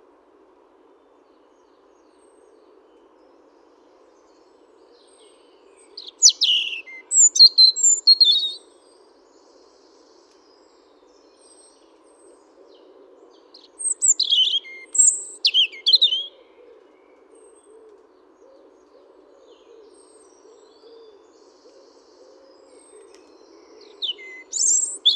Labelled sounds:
European Robin (Erithacus rubecula)
- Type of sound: song